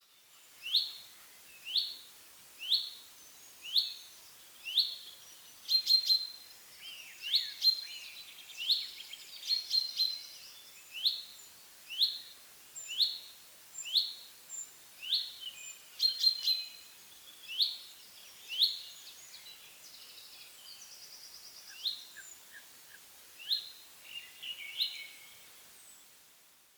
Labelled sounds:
Common Chaffinch (Fringilla coelebs)
- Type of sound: alarm call, call
- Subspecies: coelebs
- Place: Puthod, Mijoux, Ain, France
- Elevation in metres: 1400
- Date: 2014-06-19 05:30
- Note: Not sure if this can really be considered an alarm call